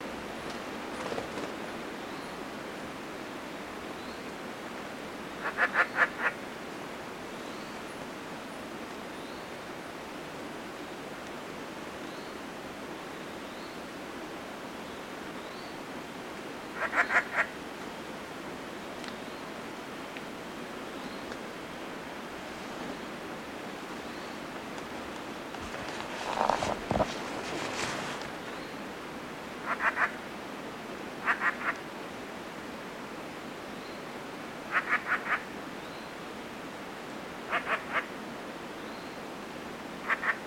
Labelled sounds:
Yellow-billed Cacique (Amblycercus holosericeus)
- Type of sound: song
- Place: Huila, San Agustín, Reserva Los Yalcones, El Palmar. Interfluvio Quebrada El Palmar - Rio Balseros, Colombia
- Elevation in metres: 2500
- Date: 2002-08-15 10:26